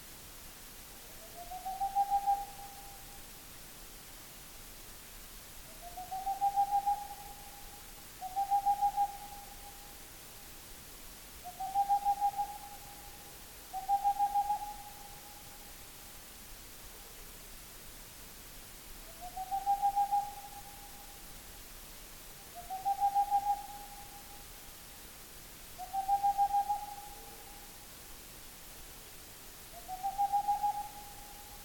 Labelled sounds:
Boreal Owl (Aegolius funereus)
- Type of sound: song